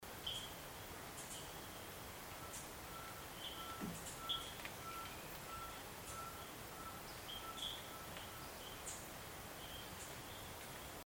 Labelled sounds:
Cloud-forest Pygmy Owl (Glaucidium nubicola)
- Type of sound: song
- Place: Nanegalito (near Tandayapa), Distrito Metropolitano de Quito, Pichincha, Ecuador
- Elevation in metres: 1800
- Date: 2019-11-05 12:30